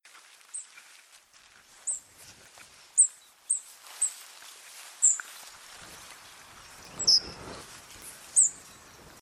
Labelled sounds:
Olive-backed Pipit (Anthus hodgsoni)
- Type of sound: flight call
- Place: Arrondissement de Lorient (near Hoëdic), Morbihan, Brittany, France
- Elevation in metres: 10
- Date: 2021-10-23 10:00